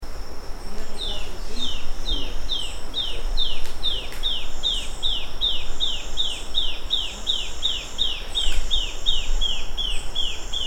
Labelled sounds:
Crescent-chested Puffbird (Malacoptila striata)
- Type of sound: song
- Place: Green Trail, Reserva Ecológica de Guapiaçu, RJ, Brazil
- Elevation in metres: 170
- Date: 2014-08-30 14:46
- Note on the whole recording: Bird responding to aggressive playback, at same location along trail as XC241799. Signal also amplified several dB